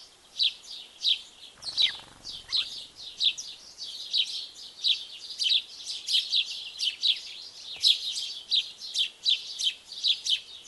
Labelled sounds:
House Sparrow (Passer domesticus)